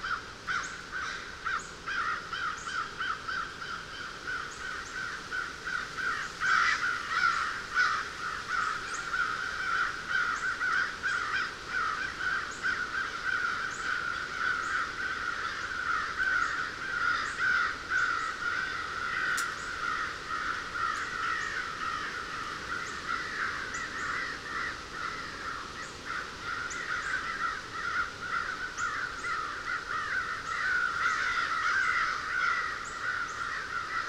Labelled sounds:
American Crow (Corvus brachyrhynchos)
- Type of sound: call